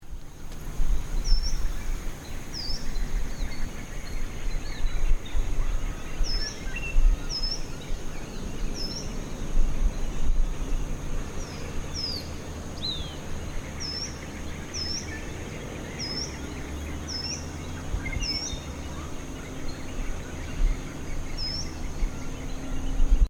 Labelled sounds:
Grey-chinned Sunbird (Anthreptes tephrolaemus)
- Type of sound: song
- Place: American University of Central Africa (AUCA), Equatorial Guinea
- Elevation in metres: 650
- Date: 2016-01-14 09:00
- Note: Photographed. Singing at the edge of disturbed lowland rainforest along a road cut. Bird was perched approximately 15 meters above the ground in a dead snag